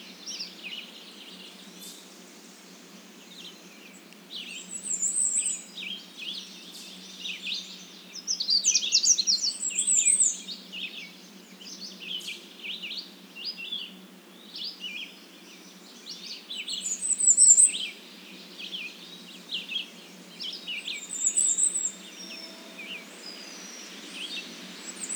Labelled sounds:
Bay-breasted Warbler (Setophaga castanea)
- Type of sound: song